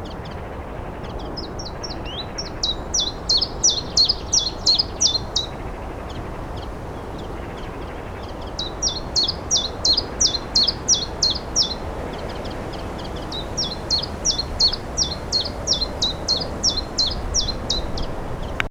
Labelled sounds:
Common Chiffchaff (Phylloscopus collybita)